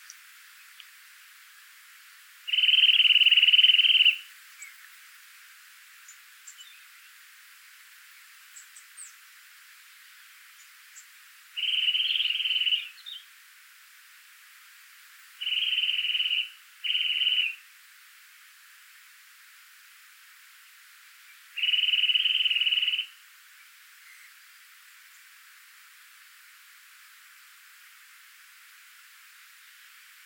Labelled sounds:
Eurasian Nuthatch (Sitta europaea)